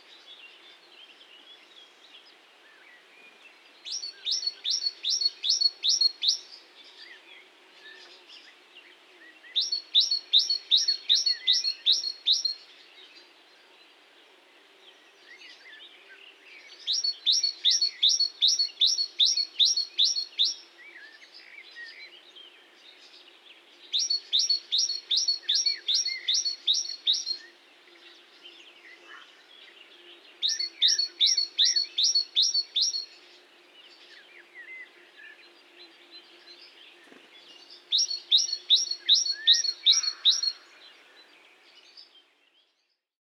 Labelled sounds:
Great Tit (Parus major)
- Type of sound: song